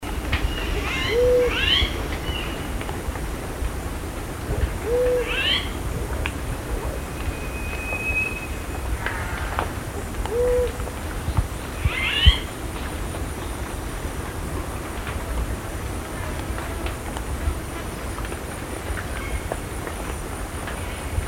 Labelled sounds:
Makira Honeyeater (Meliarchus sclateri)
- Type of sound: call
- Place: Tawaitara 3 km E Kirakira, Makira, Solomon Islands
- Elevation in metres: 20
- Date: 2006-11-25 07:35
- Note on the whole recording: Not seen. Tape ref. A 14-26